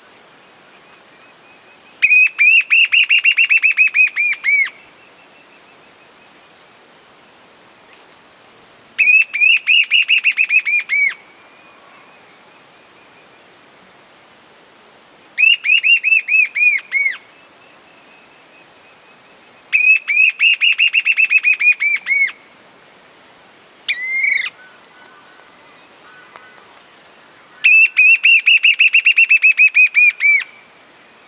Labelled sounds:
Narrow-billed Woodcreeper (Lepidocolaptes angustirostris)
- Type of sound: song